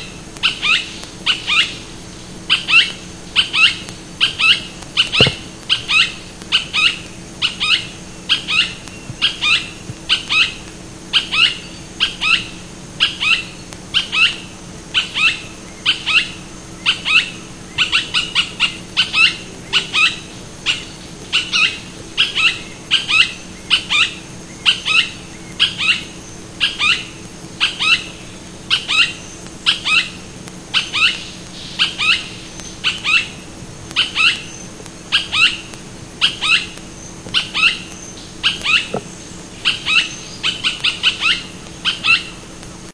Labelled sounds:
Pernambuco Foliage-gleaner (Automolus lammi)
- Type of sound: call